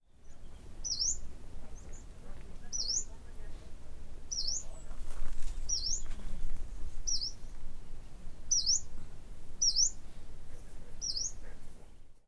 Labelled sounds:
Yellow-browed Warbler (Phylloscopus inornatus)
- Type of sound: call
- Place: Inishbofin, County Galway, Ireland
- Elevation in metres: 20
- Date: 2013-10-05 08:30
- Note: Yellow-browed Warbler calling from low Sycamores (4m tall) on Inishbofin in early morning